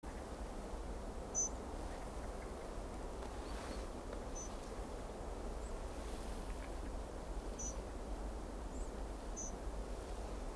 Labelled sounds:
Dunnock (Prunella modularis)
- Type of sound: call
- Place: Cheboksary, gorod Cheboksary, Республика Чувашская - Чувашия, Russian Federation
- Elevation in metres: 190
- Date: 2013-10-01 09:30